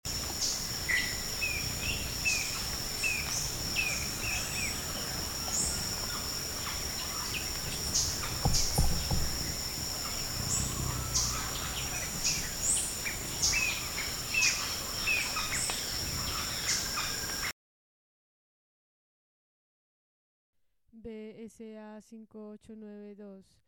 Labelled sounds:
Yellow-throated Antwren (Myrmotherula ambigua)
- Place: PNN Chiribiquete, cunaré- Amú, Colombia
- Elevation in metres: 350
- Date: 2001-01-02